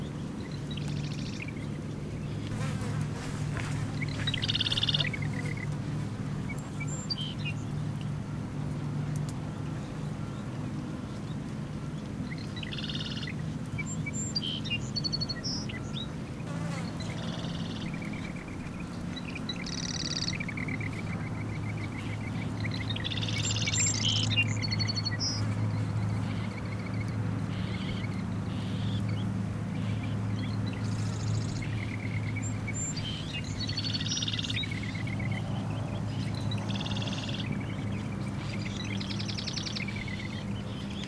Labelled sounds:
Marsh Wren (Cistothorus palustris)
- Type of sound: call, song
- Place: Conaskonk Point (near Union Beach), Monmouth County, New Jersey, United States
- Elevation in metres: 1
- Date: 2014-05-24 08:00